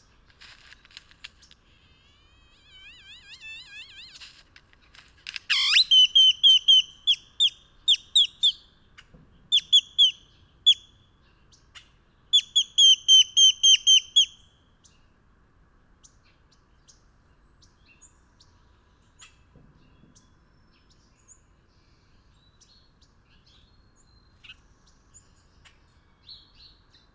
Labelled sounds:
Great-tailed Grackle (Quiscalus mexicanus)